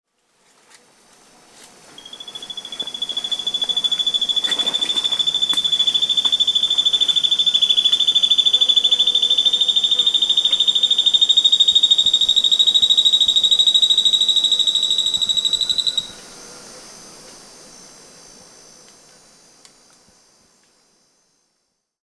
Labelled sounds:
Black-cheeked Gnateater (Conopophaga melanops)
- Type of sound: canto
- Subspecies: melanops
- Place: RPPN Cafundó, Brazil
- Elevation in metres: 100
- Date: 2018-04-13 10:40